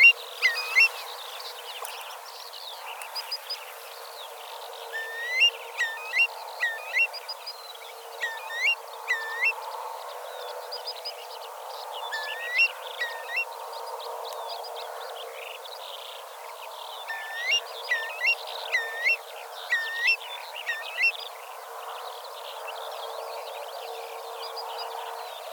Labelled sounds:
Eurasian Curlew (Numenius arquata)
- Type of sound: call